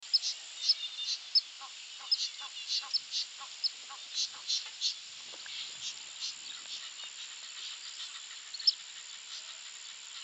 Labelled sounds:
Little Stint (Calidris minuta)
- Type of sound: flight call
- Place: Lake Manyara National Park, road loop to lake, Babati, Arusha, Tanzania
- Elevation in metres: 950
- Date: 2017-10-31 10:09